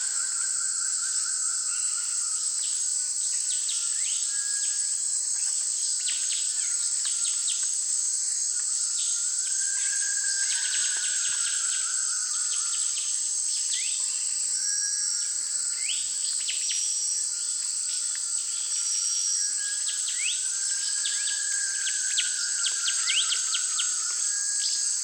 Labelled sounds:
Yellow-green Grosbeak (Caryothraustes canadensis)